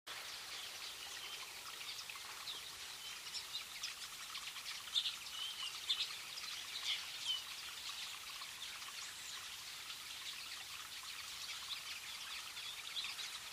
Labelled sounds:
Common Linnet (Linaria cannabina)
- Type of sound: call, subsong
- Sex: male
- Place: arroyo algarbe, hinojos, huelva, andalucía, Spain
- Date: 2015-12-10
- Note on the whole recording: Songscape de pardillo. Este lugar es un rico mosaico de ecosistemas cuyo cordón umbilical es un cauce de arroyo ahora seco por la falta de lluvias que hemos tenido este otoño. Hay alguna alameda con árboles de sorprendente tamaño, carrizal y tarajal, pero la mayor parte de la vegetación de las orillas ha desaparecido por la acción de los agricultores. Más allá hay una serie de eriales, viñedos, cercados de ganado, pinares, y restos de bosques de quercíneas. Las grabaciones han sido realizadas en un pequeño cauce afluente del arroyo principal que debe tener un manantial por lo cual es el único lugar que ofrece agua disponible en una gran distancia. Por este motivo hay allí montones de pajarillos que por la tarde se congregan para bañarse y beber. Otro motivo es que la vegetación riparia formada por un denso zarzal y zonas de carrizo se ha respetado